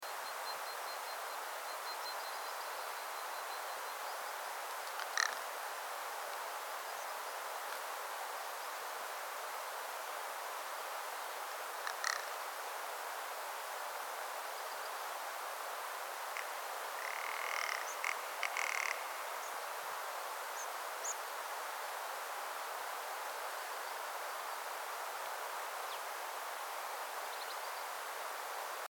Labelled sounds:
Rock Ptarmigan (Lagopus muta)
- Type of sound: song
- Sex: male
- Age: adult
- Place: Brandnertal, Vorarlberg, Austria
- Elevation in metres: 1900
- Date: 2020-05-09 10:00
- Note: male on a steep slope nearby hiking trail, very close